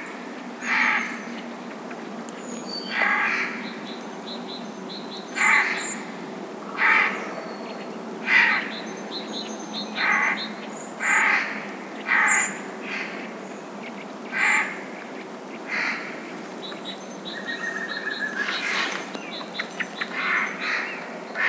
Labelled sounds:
Eurasian Jay (Garrulus glandarius)
- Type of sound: call